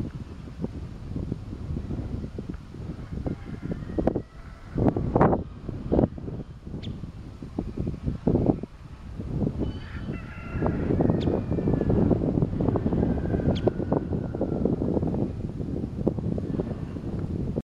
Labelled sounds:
Great Spotted Woodpecker (Dendrocopos major)
- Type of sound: call